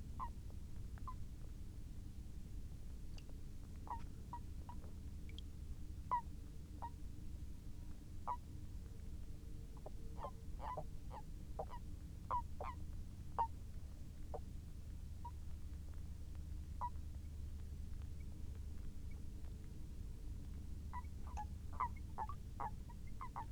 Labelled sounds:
Common Toad (Bufo bufo)
- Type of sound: advertisement call